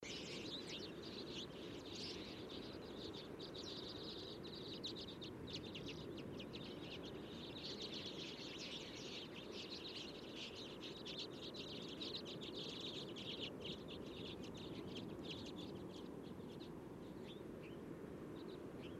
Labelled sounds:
Asian Rosy Finch (Leucosticte arctoa)
- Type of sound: call
- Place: Hamanaka-chō, Hokkaidō, Japan
- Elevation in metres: 20
- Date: 2015-01-21 14:30
- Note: calls from large flock feeding near road. not exact location